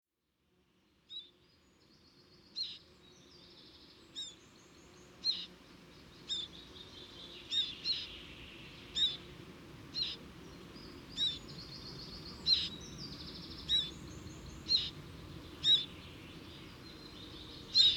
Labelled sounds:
Willow Warbler (Phylloscopus trochilus)
- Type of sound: begging call
- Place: Vehmaa, Vakka-Suomi, Finland
- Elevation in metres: 30
- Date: 2007-07-03 06:00